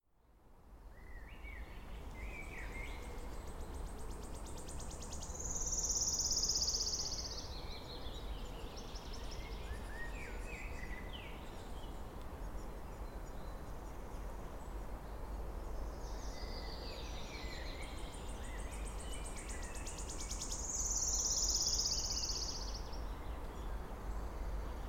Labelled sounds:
Wood Warbler (Phylloscopus sibilatrix)
- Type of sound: song
- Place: Herttoniemi, Helsinki, Uusimaa, Finland
- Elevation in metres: 20
- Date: 2019-05-21 12:00